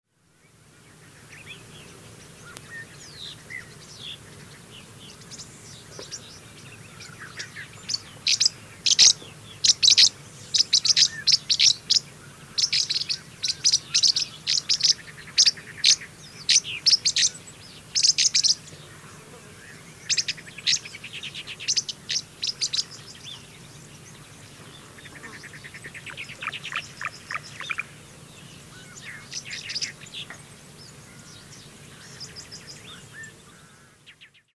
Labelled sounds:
Pacific Parrotlet (Forpus coelestis)
- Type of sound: flight call
- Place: Guayas: 3 km E Pacoa Beach, Ecuador
- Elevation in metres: 10
- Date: 2002-03-10 11:50